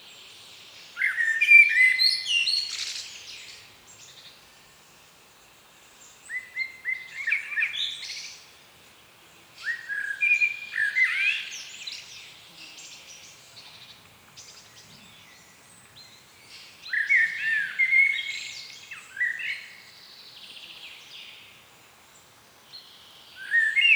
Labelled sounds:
Common Blackbird (Turdus merula)
- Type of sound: song